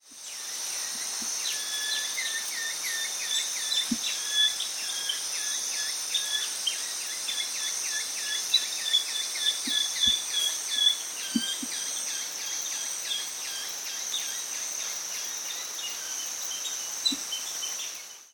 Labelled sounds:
Long-tailed Woodcreeper (Deconychura longicauda)
- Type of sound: song
- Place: Roura, Crique Saint-Georges, French Guiana
- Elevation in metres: 10
- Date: 2019-06-19 14:00
- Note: Near a small river, flooded forest